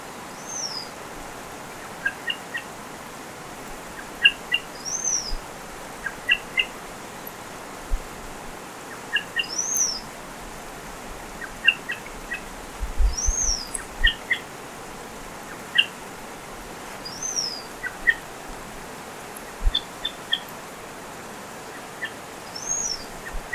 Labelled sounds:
Slaty-backed Chat-Tyrant (Ochthoeca cinnamomeiventris)
- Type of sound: song
- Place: Gachalá, Cundinamarca, Colombia
- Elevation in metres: 2100
- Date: 2018-05-05 13:20